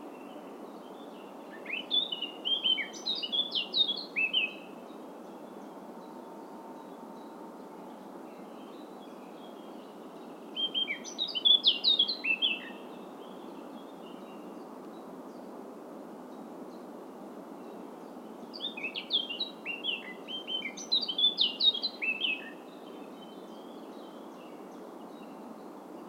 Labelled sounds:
Eurasian Blackcap (Sylvia atricapilla)
- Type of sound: song